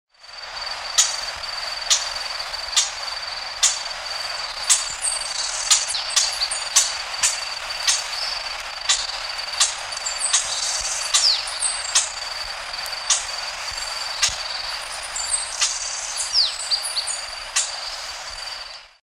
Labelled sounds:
Tepui Foliage-gleaner (Syndactyla roraimae)
- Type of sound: call
- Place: Lower escalera, Bolivar 200 -, Venezuela
- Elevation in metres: 1000
- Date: 1994-10-22 07:00